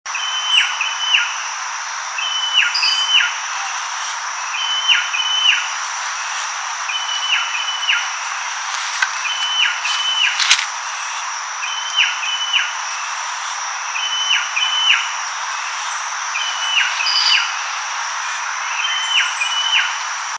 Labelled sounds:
Bocage's Bushshrike (Chlorophoneus bocagei)
- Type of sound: song
- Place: Buhoma2, Bwindi Impenetrable Forest, Uganda
- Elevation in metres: 1500
- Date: 2012-09-06 15:30